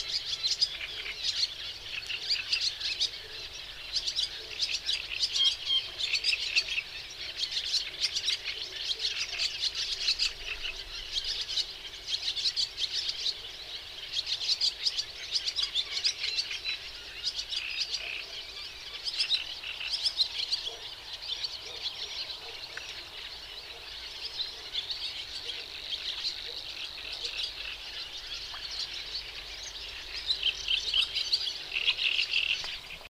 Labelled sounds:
Barn Swallow (Hirundo rustica)
- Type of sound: song